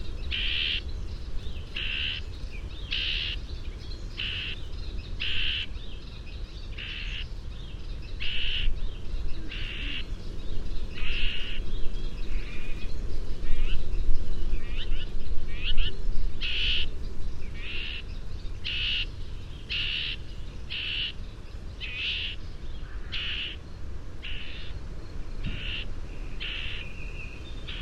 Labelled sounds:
Common Whitethroat (Curruca communis)
- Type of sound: alarm call